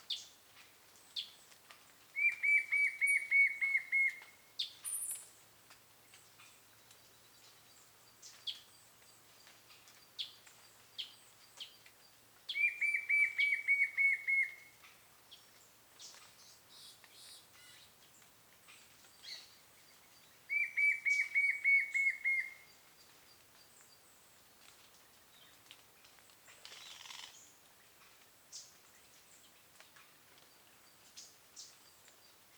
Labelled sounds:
White-shouldered Fire-eye (Pyriglena leucoptera)